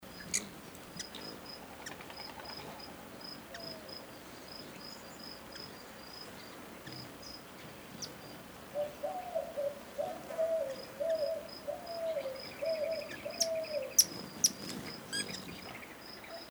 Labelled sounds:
Berylline Hummingbird (Saucerottia beryllina)
- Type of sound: call, flight call, high call
- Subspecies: viola
- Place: Portal, Arizona, United States
- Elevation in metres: 1400
- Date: 2013-06-03 18:14